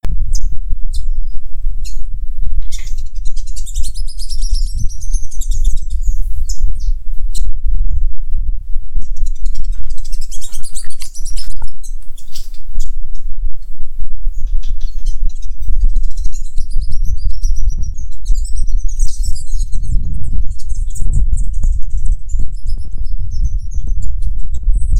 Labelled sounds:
Guira Tanager (Hemithraupis guira)
- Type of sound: song
- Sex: female
- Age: adult
- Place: Santa Rita do Novo Destino, Goiás, Chácara Jayrson, Brazil
- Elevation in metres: 500
- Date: 2021-01-06 14:49